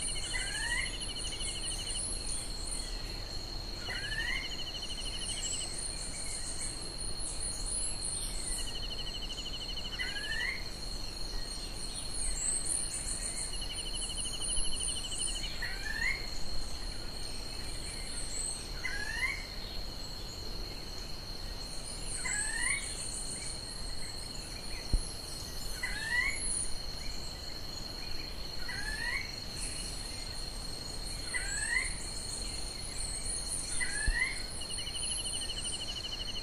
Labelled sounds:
Ruddy Foliage-gleaner (Clibanornis rubiginosus)
- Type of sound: call